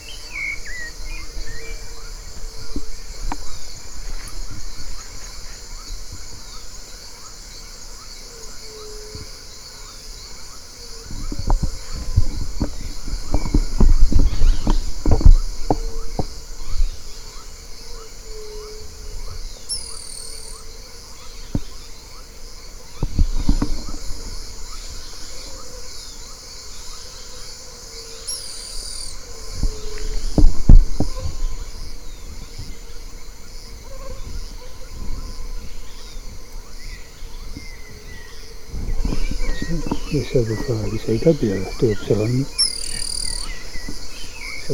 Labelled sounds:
Straneck's Tyrannulet (Serpophaga griseicapilla)
- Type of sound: song